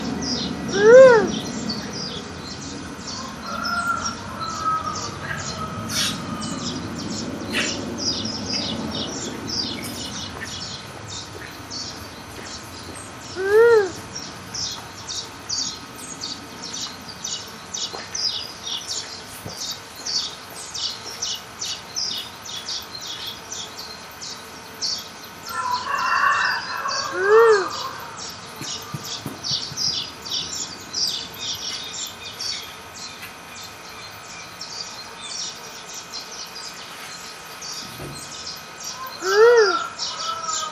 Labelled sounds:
Striped Owl (Asio clamator)
- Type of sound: song
- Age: adult
- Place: Reserva do Setor Sítio de Recreio Caraíbas-Goiânia, Goiás, Brazil
- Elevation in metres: 750
- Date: 2020-01-06 5:24